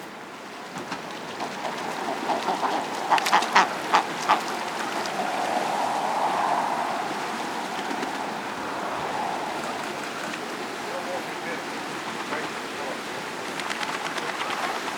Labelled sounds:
Common Eider (Somateria mollissima)
- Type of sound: call
- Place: Blönduós, Northwestern Region, Iceland
- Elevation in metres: 0
- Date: 2018-07-25 10:00